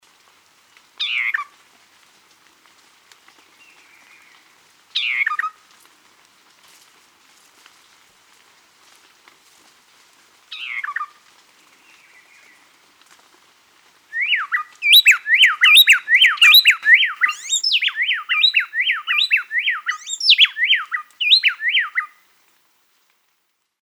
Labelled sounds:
Moustached Wren (Pheugopedius genibarbis)
- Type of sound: duet, song
- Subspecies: genibarbis
- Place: Road to Remanso, Lençóis, Chapada Diamantina, BA, Brazil
- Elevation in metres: 400
- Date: 2002-07-16 07:35